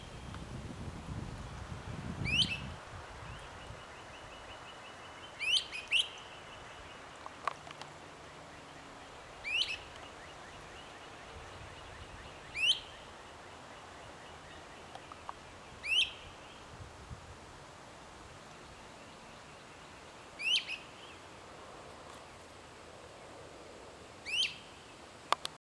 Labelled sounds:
Great Crested Flycatcher (Myiarchus crinitus)
- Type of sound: call
- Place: Hephzibah, Richmond, Georgia, United States
- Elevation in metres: 120
- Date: 2012-04-27 08:00
- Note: Two adults perched in the same tree